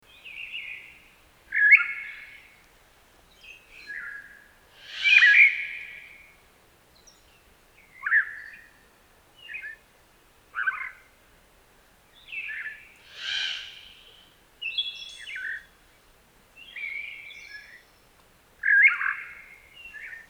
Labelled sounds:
Amami Thrush (Zoothera major)
- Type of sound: song
- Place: Kinsakubaru, Amami-Oshima, Kagoshima Prefecture, Japan
- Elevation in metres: 320
- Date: 2013-12-13 06:45
- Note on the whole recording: natural vocalization; song from an unseen bird in dense primary forest